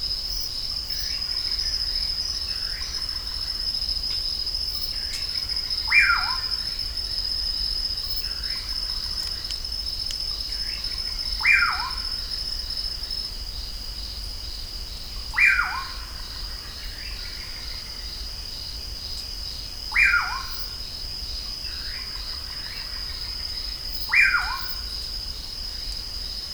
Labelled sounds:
Pauraque (Nyctidromus albicollis)
- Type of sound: song